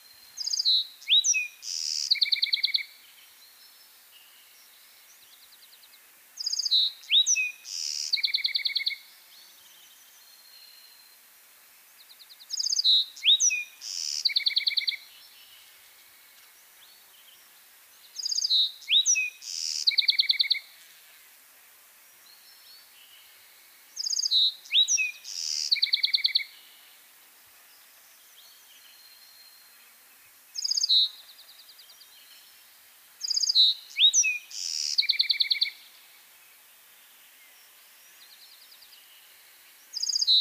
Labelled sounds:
Bewick's Wren (Thryomanes bewickii)
- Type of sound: song